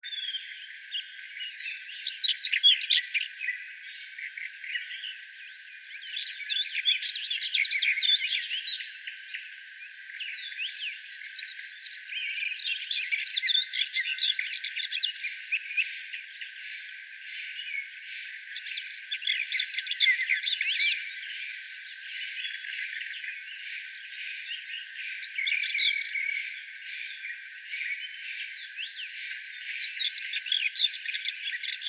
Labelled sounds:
Common Whitethroat (Curruca communis)
- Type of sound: song
- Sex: male
- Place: Cheboksary, gorod Cheboksary, Республика Чувашская - Чувашия, Russian Federation
- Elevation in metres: 190
- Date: 2014-05-26 19:30